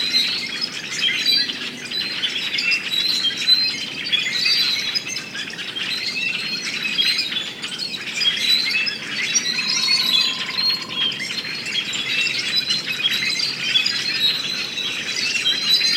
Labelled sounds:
Rusty Blackbird (Euphagus carolinus)